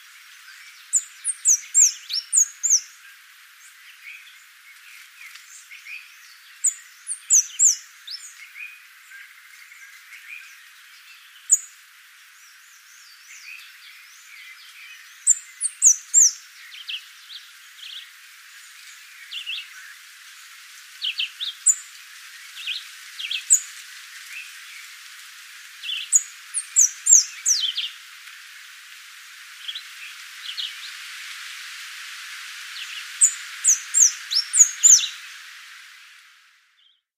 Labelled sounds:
Orange-headed Tanager (Thlypopsis sordida)
- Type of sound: song
- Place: Santana do Riacho, Minas Gerais, Brazil
- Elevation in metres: 800
- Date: 2016-09-28 09:00